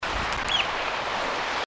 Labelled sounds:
Eurasian Oystercatcher (Haematopus ostralegus)
- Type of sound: call
- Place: West Wemyss, Fife, Scotland, United Kingdom
- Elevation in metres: 10
- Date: 2013-05-10 18:30
- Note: Single call from flushed bird next to the shore